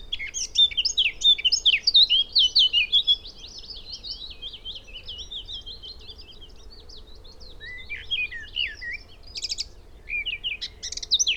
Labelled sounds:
Eurasian Blackcap (Sylvia atricapilla)
- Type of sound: song